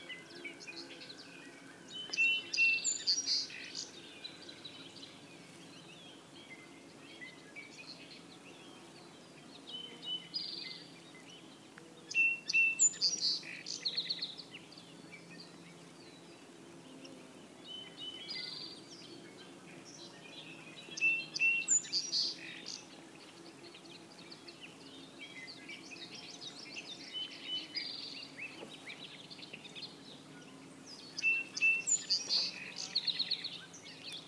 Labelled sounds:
Eastern Towhee (Pipilo erythrophthalmus)
- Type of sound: song